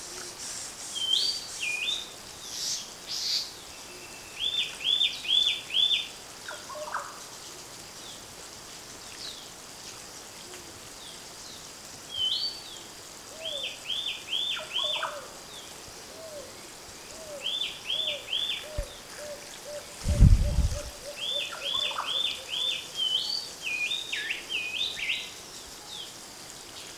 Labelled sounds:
Broad-billed Flycatcher (Myiagra ruficollis)
- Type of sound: call, song
- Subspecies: ruficollis
- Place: Lakawahi area, southern peninsula, Romang Island, Indonesia
- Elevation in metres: 300
- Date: 2010-10-19 09:30